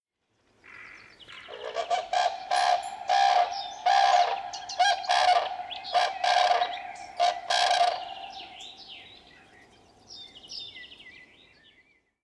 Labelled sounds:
Common Crane (Grus grus)
- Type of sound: call
- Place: Fårskäret, Nordmaling Municipality, Västerbottens län, Sweden
- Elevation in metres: 0
- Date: 2021-05-13 18:30